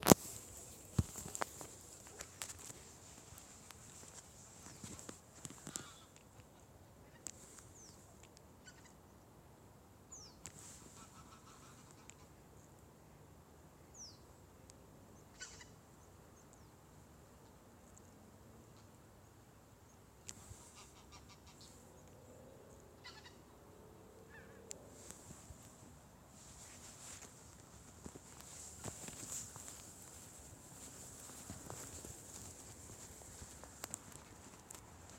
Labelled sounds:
Greylag Goose (Anser anser)
- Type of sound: flight call
- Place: Gmina Przeciszów (near Przeciszów), Oświęcim County, Lesser Poland Voivodeship, Poland
- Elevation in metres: 220
- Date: 2022-10-31 9:37